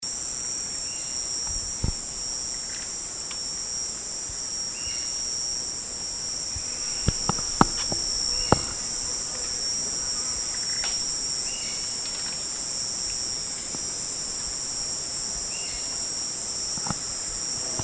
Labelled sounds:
Amazonian Royal Flycatcher (Onychorhynchus coronatus)
- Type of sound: call
- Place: San Lorenzo, Loreto, Peru
- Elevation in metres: 160
- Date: 2013-06-10 16:30